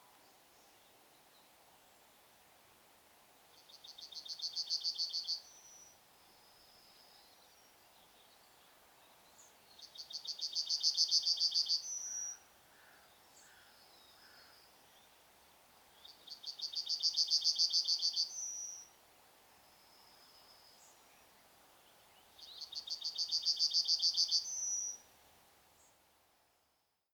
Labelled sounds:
Yellowhammer (Emberiza citrinella)
- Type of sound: song